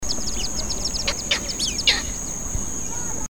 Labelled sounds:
Striated Heron (Butorides striata)
- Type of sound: call
- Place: Esmeraldas: Cerro Mutile, San Mateo 16 m, Ecuador
- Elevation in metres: 16
- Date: 2019-04-11 17:28